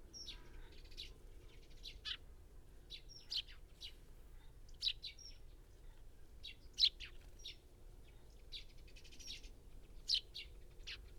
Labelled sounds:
Eurasian Tree Sparrow (Passer montanus)
- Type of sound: call